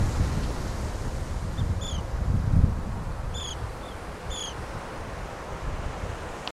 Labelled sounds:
Antarctic Tern (Sterna vittata)
- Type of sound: call
- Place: St. Andrews Bay, Antarctica
- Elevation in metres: 0
- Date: 2016-04-01 16:00